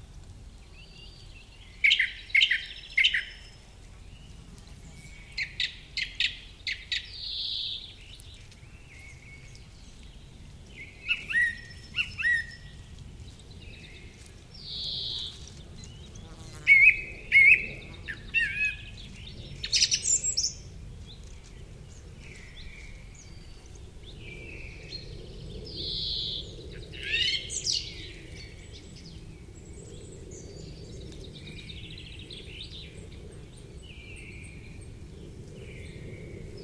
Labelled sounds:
Song Thrush (Turdus philomelos)
- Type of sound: song